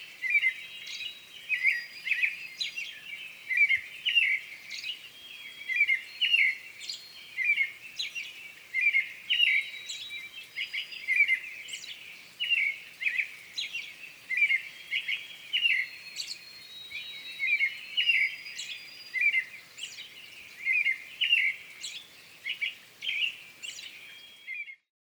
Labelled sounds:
American Robin (Turdus migratorius)
- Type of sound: song